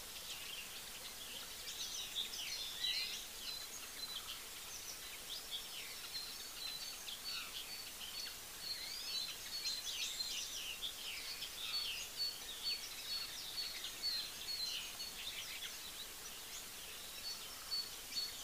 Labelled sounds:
Common Linnet (Linaria cannabina)